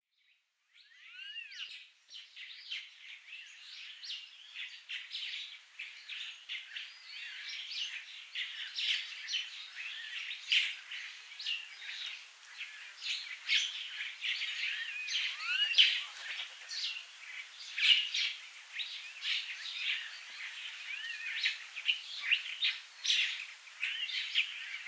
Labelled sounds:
Bronze-tailed Starling (Lamprotornis chalcurus)
- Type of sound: call, song
- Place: Abca's Creek Lodge, Bintang, Gambia
- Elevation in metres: 10
- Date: 2022-02-03 14:41